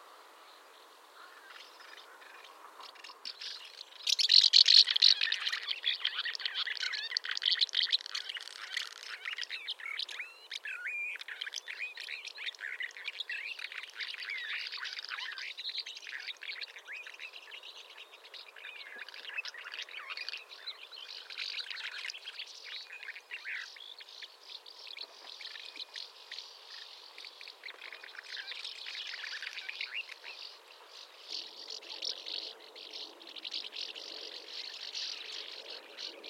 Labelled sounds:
Common House Martin (Delichon urbicum)